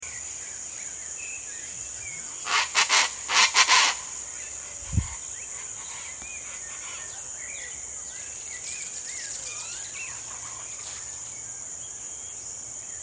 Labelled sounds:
Plain Chachalaca (Ortalis vetula)
- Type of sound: call
- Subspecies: vetula
- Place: Catemaco, Veracruz, Mexico
- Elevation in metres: 420
- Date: 2017-04-15 08:50